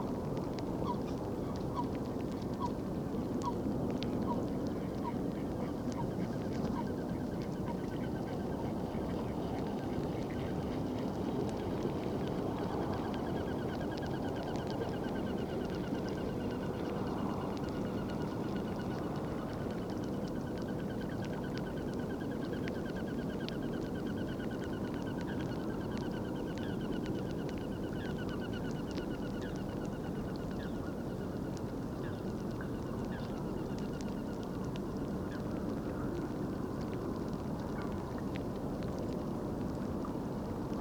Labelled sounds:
Common Goldeneye (Bucephala clangula)
- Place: Sainte-Gemmes-sur-Loire, Maine-et-Loire, Pays de la Loire, France
- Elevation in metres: 20
- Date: 2021-03-08 22:30